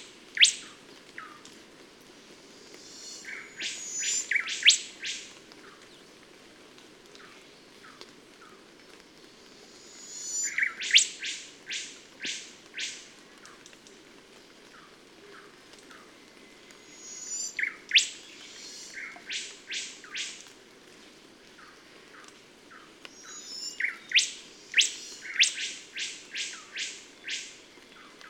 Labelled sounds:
Regent Whistler (Pachycephala schlegelii)
- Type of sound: song